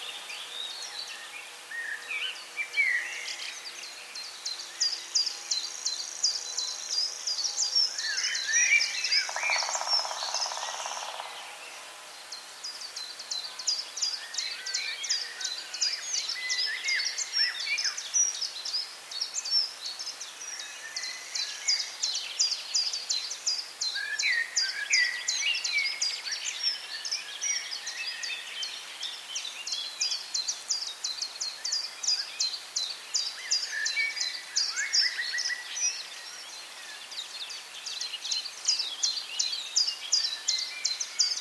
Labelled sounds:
Common Blackbird (Turdus merula)
- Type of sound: song